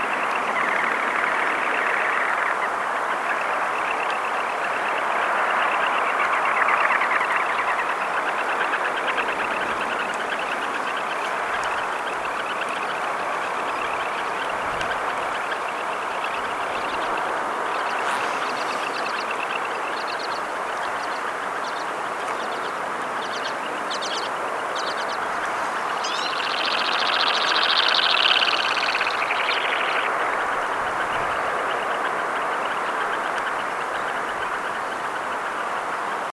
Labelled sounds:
Semipalmated Sandpiper (Calidris pusilla)
- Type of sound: flight call